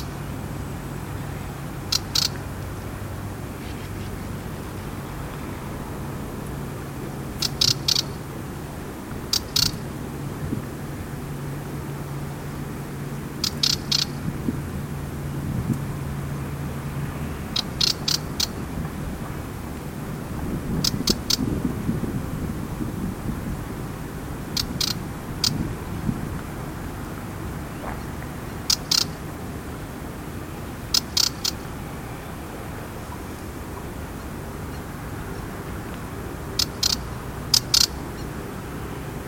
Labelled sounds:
Masked Shrike (Lanius nubicus)
- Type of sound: alarm call